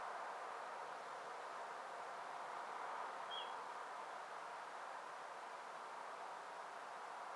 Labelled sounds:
Little Ringed Plover (Charadrius dubius)
- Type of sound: nocturnal flight call
- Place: Great Britain (near Whetstone), Leicestershire, England, United Kingdom
- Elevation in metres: 70
- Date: 2020-06-19 02:30